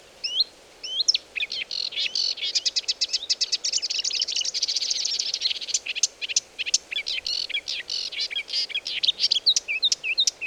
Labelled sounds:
Marsh Warbler (Acrocephalus palustris)
- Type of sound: song
- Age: adult
- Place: Dithmarschen (near Heide), Schleswig-Holstein, Germany
- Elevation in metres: 0
- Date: 2019-06-08 20:30